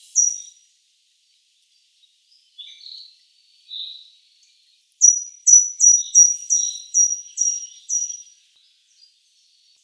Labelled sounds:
Short-toed Treecreeper (Certhia brachydactyla)
- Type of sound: call
- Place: Lago di Perotto, Magliano in Toscana, Grosseto, Italy
- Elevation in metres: 80
- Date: 2012-05-31 18:00